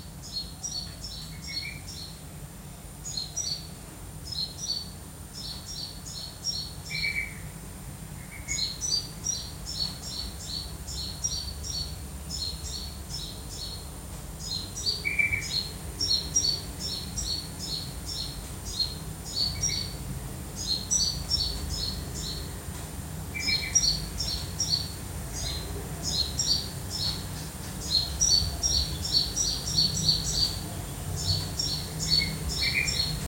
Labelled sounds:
Olive-backed Sunbird (Cinnyris jugularis)
- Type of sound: call